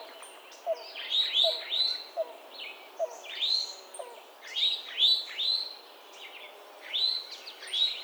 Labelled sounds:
Yellow-billed Cuckoo (Coccyzus americanus)
- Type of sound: song
- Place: George Washington NF, Indian Grave Ridge, Area, Page County, Virginia, United States
- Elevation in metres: 260
- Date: 2023-05-16 14:32